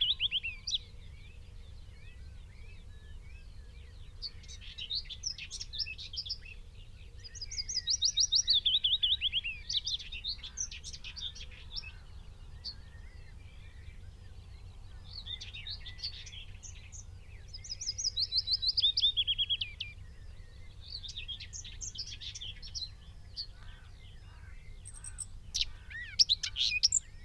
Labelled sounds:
Willow Warbler (Phylloscopus trochilus)
- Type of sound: song